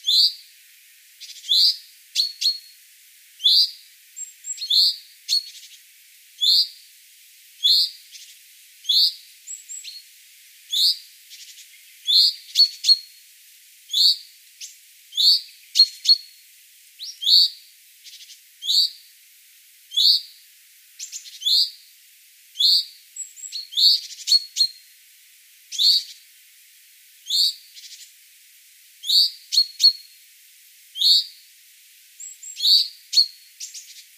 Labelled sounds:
Common Chaffinch (Fringilla coelebs)
- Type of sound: call